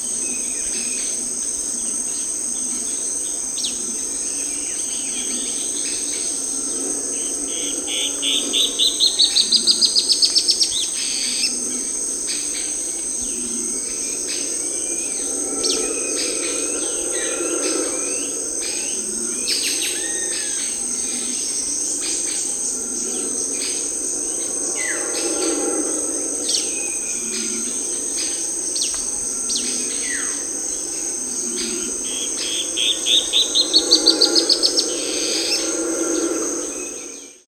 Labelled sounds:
Dusky-throated Antshrike (Thamnomanes ardesiacus)